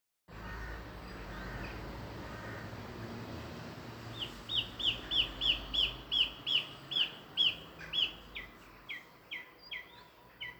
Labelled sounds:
Song Thrush (Turdus philomelos)
- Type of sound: song
- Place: Pecq, Hainaut, Région wallonne, Belgium
- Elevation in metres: 20
- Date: 2021-06-12 06:30